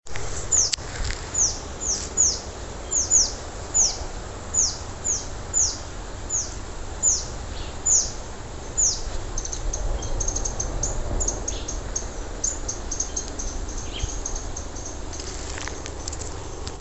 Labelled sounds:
Crimson-backed Sunbird (Leptocoma minima)
- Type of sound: call, flight call
- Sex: female, male
- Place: Raigad, Maharashtra, India
- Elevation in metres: 260
- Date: 2012-11-21 10:00
- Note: Single note calls at the beginning of recording and then continuous calls in flight at the end